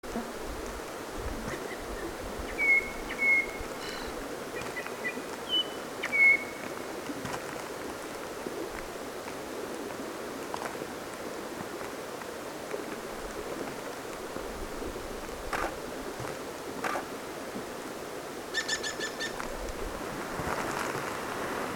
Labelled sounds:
Dusky Thrush (Turdus eunomus)
- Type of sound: call, song
- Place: Momskiy Natsional'nyy Ulus, Sakha Republic, Russian Federation
- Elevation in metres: 460
- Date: 2021-06-11 19:00